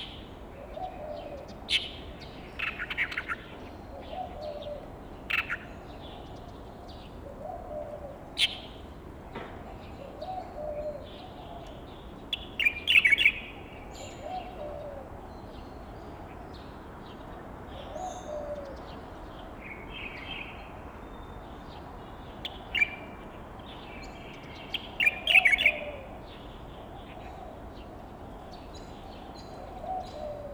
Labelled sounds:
Light-vented Bulbul (Pycnonotus sinensis)